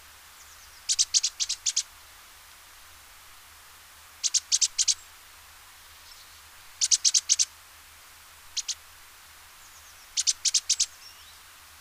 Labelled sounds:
Great Tit (Parus major)